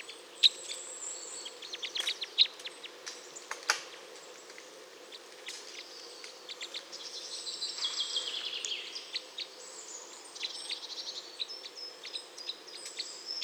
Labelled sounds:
Red Crossbill (Loxia curvirostra)